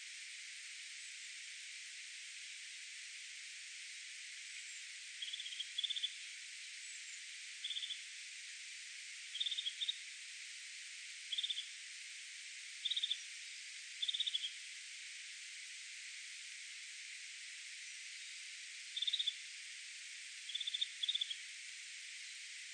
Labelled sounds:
European Crested Tit (Lophophanes cristatus)
- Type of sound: call